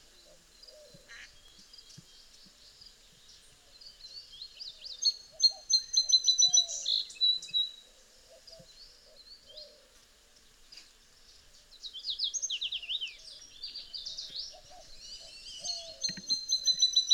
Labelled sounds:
Song Sparrow (Melospiza melodia)
- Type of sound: song